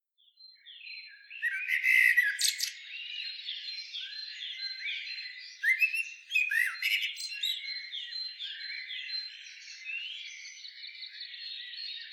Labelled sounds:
Common Blackbird (Turdus merula)
- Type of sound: song
- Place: Essen-Werden, Ruhrgebiet, Nordrhein-Westfalen, Germany
- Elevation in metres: 90
- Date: 2016-05-28 04:56